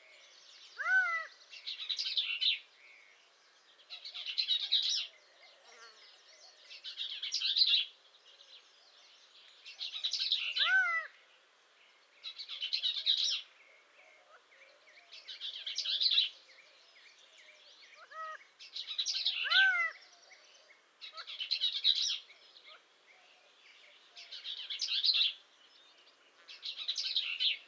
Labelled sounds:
Gambel's Quail (Callipepla gambelii)